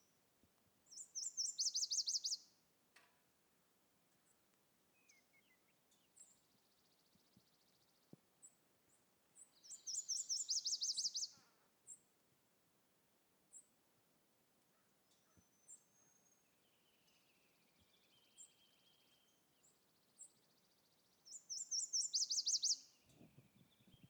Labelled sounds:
Nashville Warbler (Leiothlypis ruficapilla)
- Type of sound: song
- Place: English Road, by Sheep Creek Bridge, Cariboo, British Columbia, Canada
- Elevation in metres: 460
- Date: 2017-05-06 07:15